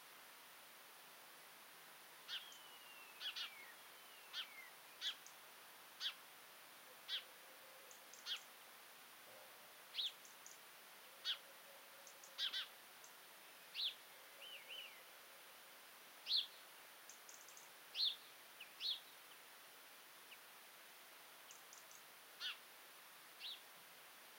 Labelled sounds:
House Sparrow (Passer domesticus)
- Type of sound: song